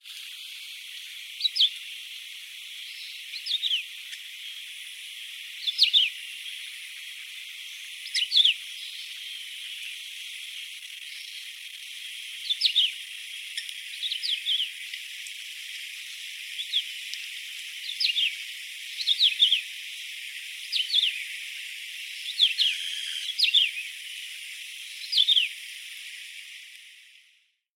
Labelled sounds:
Golden-fronted Greenlet (Pachysylvia aurantiifrons)
- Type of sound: song
- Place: Metropolitan Natural Park, Panama City, Panama
- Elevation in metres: 100
- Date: 2011-04-18 16:00